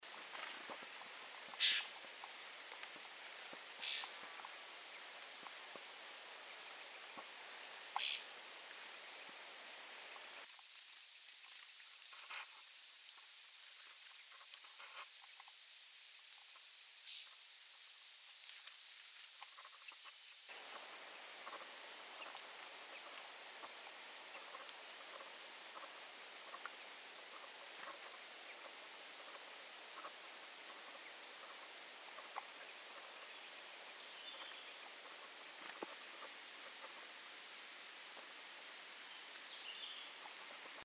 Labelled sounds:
Willow Tit (Poecile montanus)
- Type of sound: call
- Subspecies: baicalensis
- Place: Erdene, Ulaanbaatar (approx location), Mongolia
- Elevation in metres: 2000
- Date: 2019-05-21 08:07